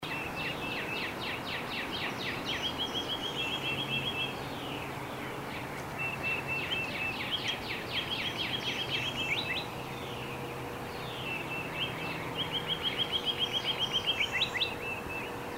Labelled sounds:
Northern Cardinal (Cardinalis cardinalis)
- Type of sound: song
- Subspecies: floridanus
- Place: Sugarbush Dr, Holiday, Pasco, Florida, United States
- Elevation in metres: 0
- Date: 2013-04-04 08:00
- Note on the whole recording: Several birds singing in an urban neighborhood